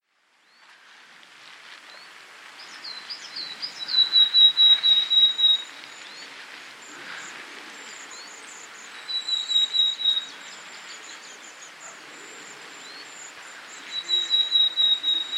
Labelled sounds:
Willow Tit (Poecile montanus)
- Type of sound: song
- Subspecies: montanus
- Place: Obersaxen, Bezirk Surselva, Graubünden, Switzerland
- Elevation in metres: 1593
- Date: 2015-03-15 16:30